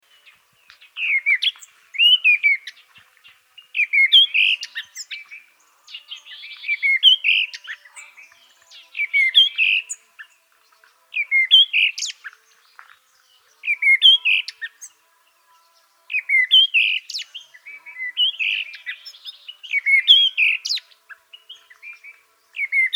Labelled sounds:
Abyssinian Ground Thrush (Geokichla piaggiae)
- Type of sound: song
- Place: Dinsho, Bale Mnts, Ethiopia
- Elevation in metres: 3200
- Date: 2015-12-13